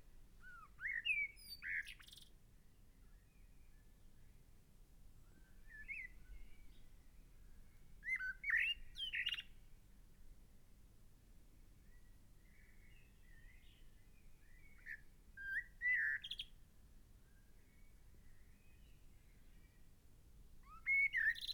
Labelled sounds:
Common Blackbird (Turdus merula)
- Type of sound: song